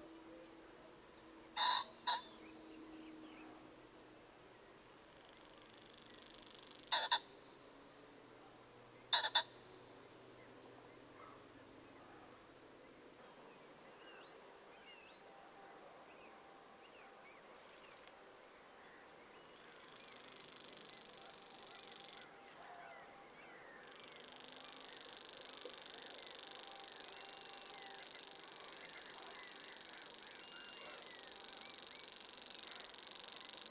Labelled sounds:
Common Grasshopper Warbler (Locustella naevia)